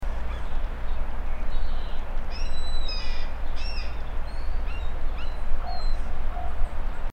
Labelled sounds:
Short-billed Gull (Larus brachyrhynchus)
- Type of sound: call
- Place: Tower Point, Metchosin, Vancouver Island, BC, Canada
- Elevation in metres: 0
- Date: 2013-02-12 09:27